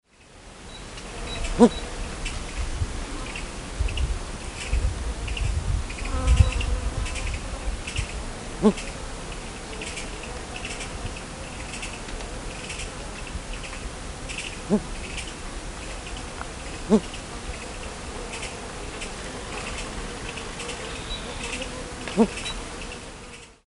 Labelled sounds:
Rufescent Tiger Heron (Tigrisoma lineatum)
- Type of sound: call
- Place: Estancia Caparu, Santa Cruz, Bolivia
- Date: 2006-03-13